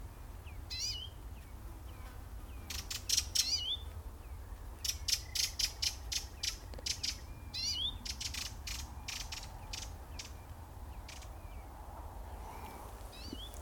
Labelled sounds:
Common Redpoll (Acanthis flammea)
- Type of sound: call
- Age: adult
- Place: Gaddstadaflatir camping (near Hella), Rangárþing ytra, Iceland
- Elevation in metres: 20
- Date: 2023-07-10 08:00